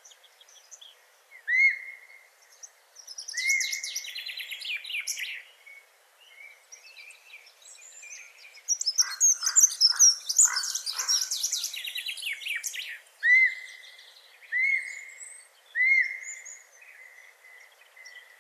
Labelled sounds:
Greater Spotted Eagle (Clanga clanga)